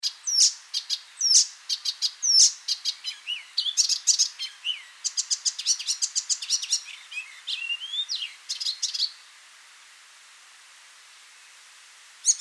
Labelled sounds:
Icterine Warbler (Hippolais icterina)
- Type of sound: song
- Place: D, B, Spandau, Wröhmännerpark, Germany
- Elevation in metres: 30
- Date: 2020-07-01 14:50
- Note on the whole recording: Bird singing from out of large a large maple-tree. Almost same place as in 2019: XC548163